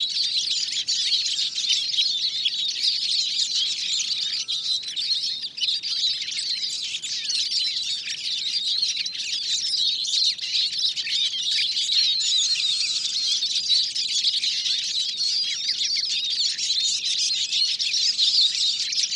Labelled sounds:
Eurasian Siskin (Spinus spinus)
- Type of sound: song, subsong
- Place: Kielder Forest, Northumberland, England, United Kingdom
- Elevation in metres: 200
- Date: 2003-02-15 14:00
- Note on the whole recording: social singing flock ~30